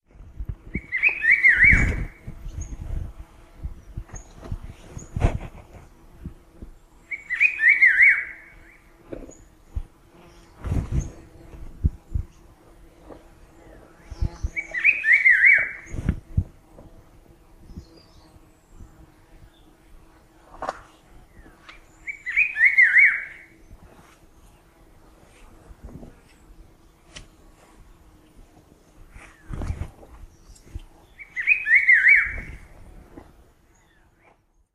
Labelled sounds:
Brown-capped Laughingthrush (Trochalopteron austeni)
- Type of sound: song
- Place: Mount Victoria, Myanmar
- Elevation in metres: 2800
- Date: 2012-12-10 12:30